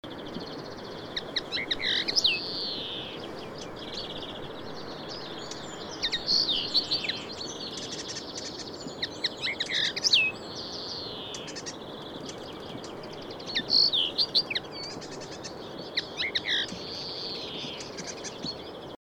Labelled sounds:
Common Linnet (Linaria cannabina)
- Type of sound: song
- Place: Lange Paal, Vlieland, Netherlands
- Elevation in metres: 0
- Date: 2010-05-02 7:53